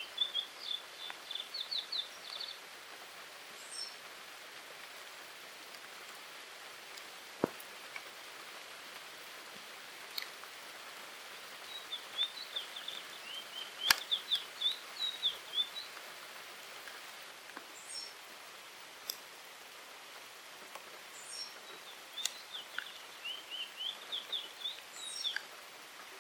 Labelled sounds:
Chestnut-bellied Seed Finch (Sporophila angolensis)
- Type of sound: song